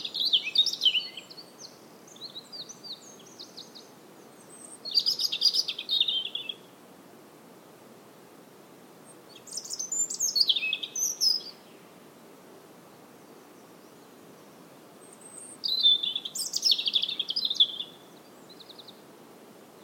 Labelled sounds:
European Robin (Erithacus rubecula)
- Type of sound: song